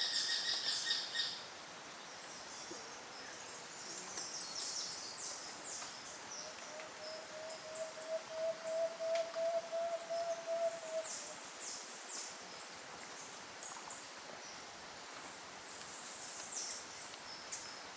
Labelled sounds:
Plain-backed Antpitta (Grallaria haplonota)
- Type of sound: song